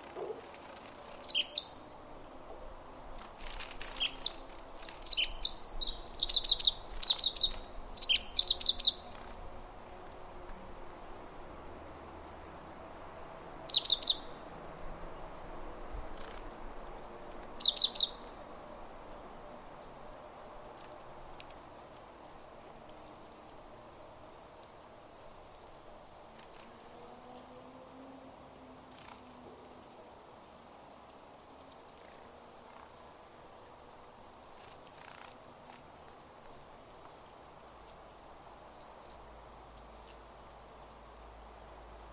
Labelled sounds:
African Blue Tit (Cyanistes teneriffae)